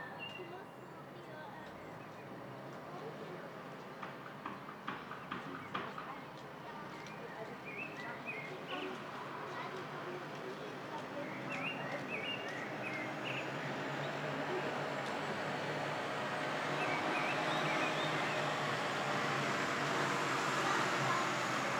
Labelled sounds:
Common Blackbird (Turdus merula)
- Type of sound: song